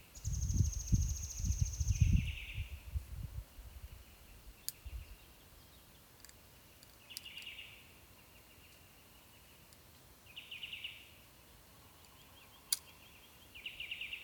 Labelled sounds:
Yellow-billed Nuthatch (Sitta solangiae)
- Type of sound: song
- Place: Ming Feng boardwalk trail at Jianfengling, Hainan Sheng, China
- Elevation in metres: 950
- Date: 2024-02-28 08:00